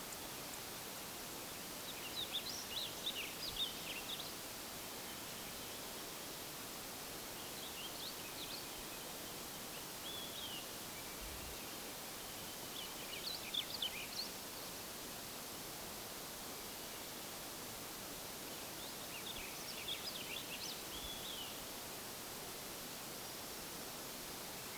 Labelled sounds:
Olive-sided Flycatcher (Contopus cooperi)
- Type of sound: song